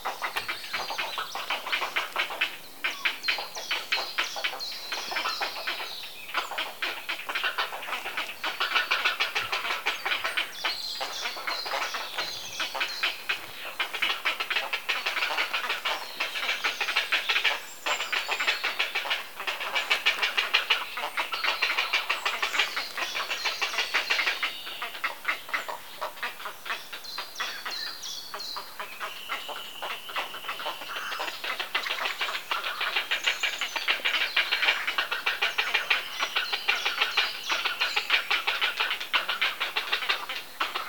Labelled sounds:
Grey Heron (Ardea cinerea)